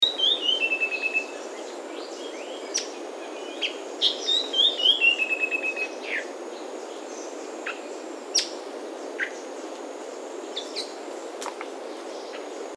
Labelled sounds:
Pale-billed Parrotbill (Chleuasicus atrosuperciliaris)
- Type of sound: call
- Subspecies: atrosuperciliaris
- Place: Mishmi, nr Chidu (km10-12), Arunachal Pradesh, India
- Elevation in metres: 650
- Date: 2013-04-12 15:42
- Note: Song of one bird from atop a tall bamboo stalk after playback. Part of a dispersed flock of maybe 20 feeding parrotbills high in bamboo, along with other bamboo specialists. Interestingly some birds had the short black marking above the eye but others did not (immatures?)